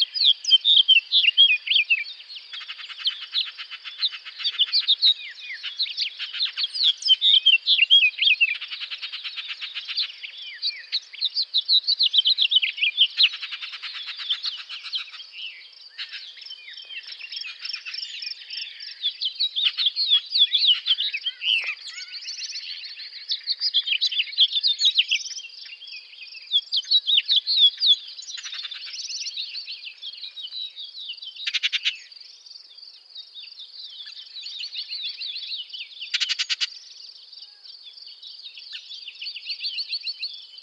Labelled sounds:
Bullock's Oriole (Icterus bullockii)